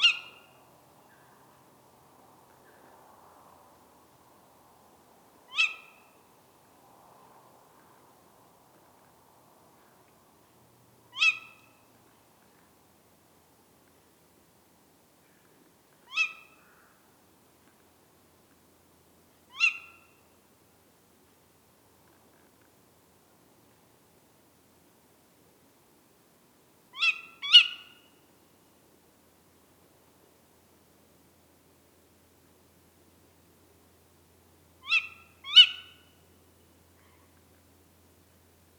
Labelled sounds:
Tawny Owl (Strix aluco)
- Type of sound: call